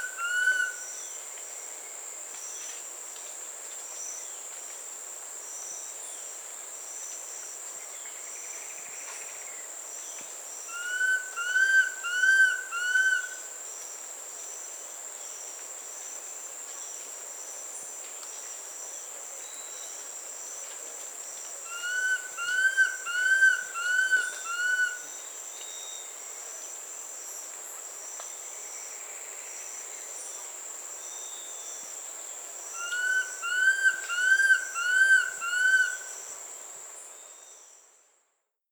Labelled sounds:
Fasciated Antshrike (Cymbilaimus lineatus)
- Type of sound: song